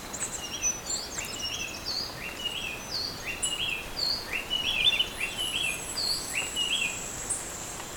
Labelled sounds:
Grey-breasted Wood Wren (Henicorhina leucophrys)
- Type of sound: song
- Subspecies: leucophrys
- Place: Gachalá, Cundinamarca, Colombia
- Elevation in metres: 2100
- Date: 2018-05-05 06:54